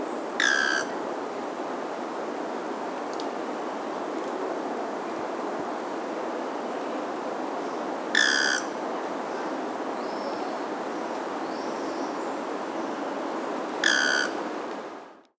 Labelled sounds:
Southern Bentbill (Oncostoma olivaceum)
- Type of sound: call
- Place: Metropolitan Park, Panama city, Panama
- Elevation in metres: 100
- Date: 2019-02-09 10:30